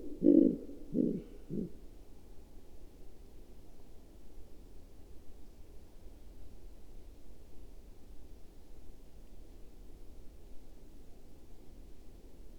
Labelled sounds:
Great Grey Owl (Strix nebulosa)
- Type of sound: song